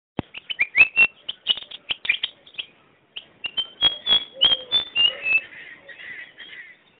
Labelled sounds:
White-browed Fantail (Rhipidura aureola)
- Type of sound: song
- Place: am India indroda nature education sanctaury gandhinagar gujarat india
- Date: 2011-06-14 11:00